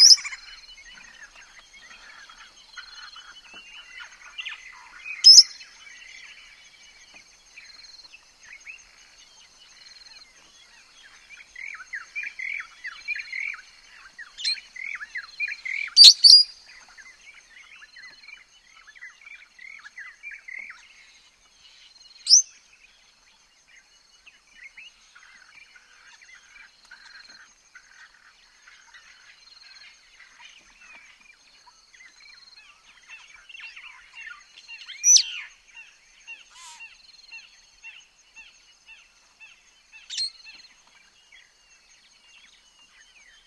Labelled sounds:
Meyer's Parrot (Poicephalus meyeri)
- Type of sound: call